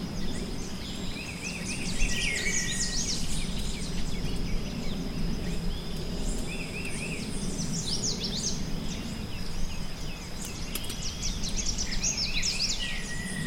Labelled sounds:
Yellow-browed Shrike-Vireo (Vireolanius eximius)
- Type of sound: song